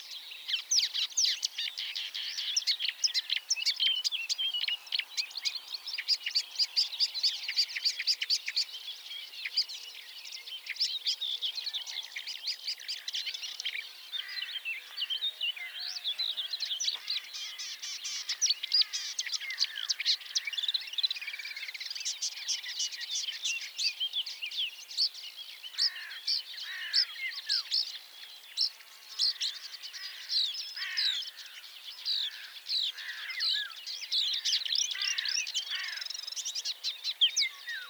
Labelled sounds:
Marsh Warbler (Acrocephalus palustris)